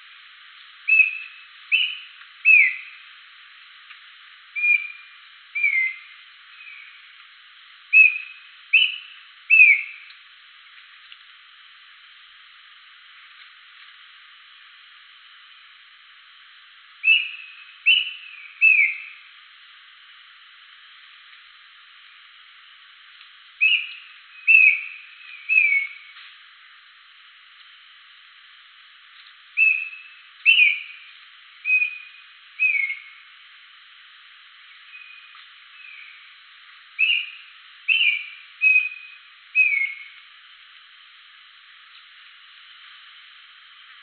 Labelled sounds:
Chestnut-backed Antbird (Poliocrania exsul)
- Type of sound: song